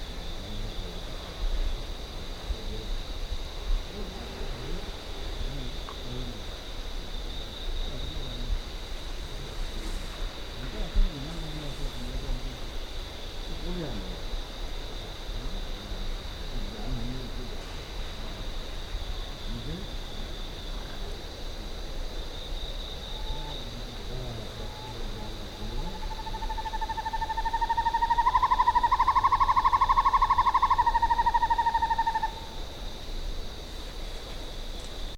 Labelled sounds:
Asian Barred Owlet (Glaucidium cuculoides)
- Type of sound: song